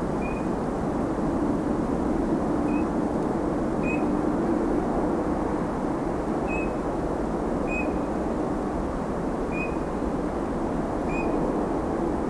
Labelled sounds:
Eurasian Bullfinch (Pyrrhula pyrrhula)